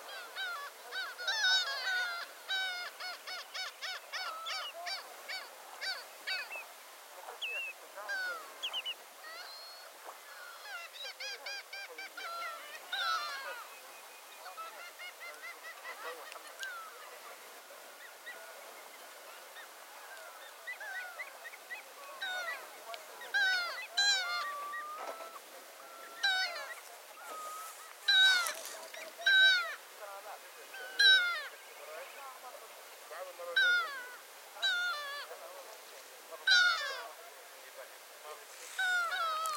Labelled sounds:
Sooty Gull (Ichthyaetus hemprichii)
- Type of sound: call